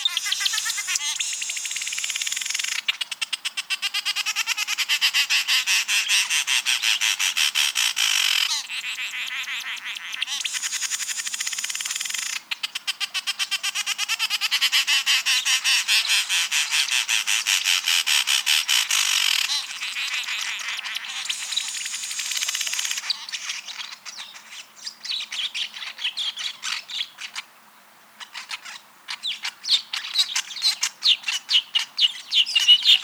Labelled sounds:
Cape Weaver (Ploceus capensis)
- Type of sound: song